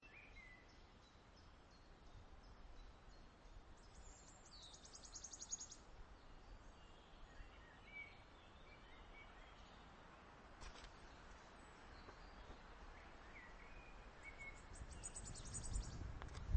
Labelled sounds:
Wood Warbler (Phylloscopus sibilatrix)
- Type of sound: song
- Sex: male
- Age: adult
- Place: Płaza Dolna II. (near Płaza), Powiat chrzanowski, Małopolskie, Poland
- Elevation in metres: 360
- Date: 2021-05-02 12:36
- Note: habitat: mixed forest